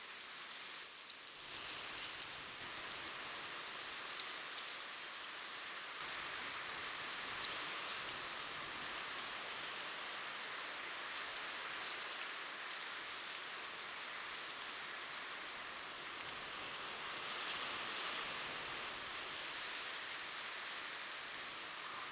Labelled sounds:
Little Bunting (Emberiza pusilla)
- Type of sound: alarm call, call, two types of calls
- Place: Argalant, Töv, Mongolia
- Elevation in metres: 1200
- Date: 2022-09-10 08:00